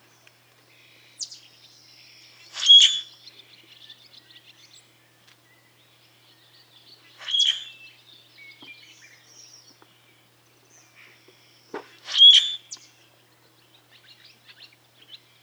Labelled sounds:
Common Grackle (Quiscalus quiscula)
- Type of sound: song